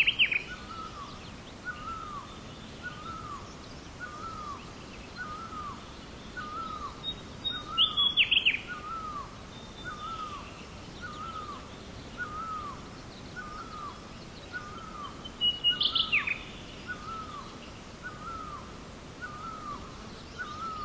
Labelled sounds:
Grey-bellied Tesia (Tesia cyaniventer)
- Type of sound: song